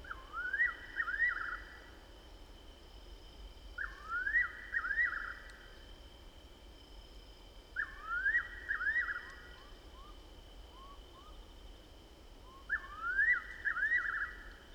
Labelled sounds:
Fiery-necked Nightjar (Caprimulgus pectoralis)
- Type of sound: song